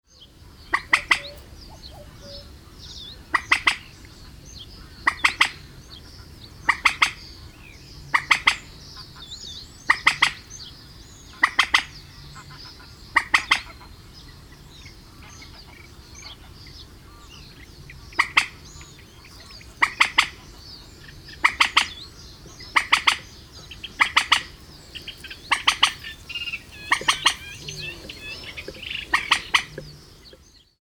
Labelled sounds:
Common Moorhen (Gallinula chloropus)
- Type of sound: call
- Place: Han Vejle, Fjerritslev, Jammerbugt Municipality, North Denmark Region, Denmark
- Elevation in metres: 0
- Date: 2016-05-07 04:30